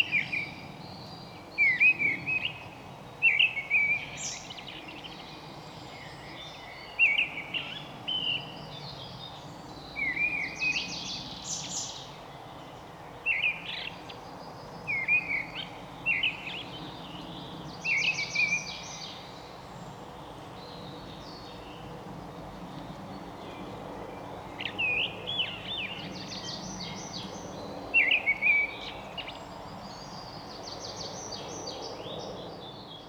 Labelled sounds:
Mistle Thrush (Turdus viscivorus)
- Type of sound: song